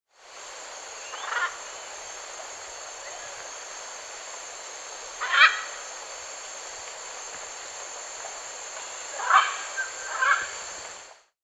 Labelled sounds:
Blue-and-yellow Macaw (Ara ararauna)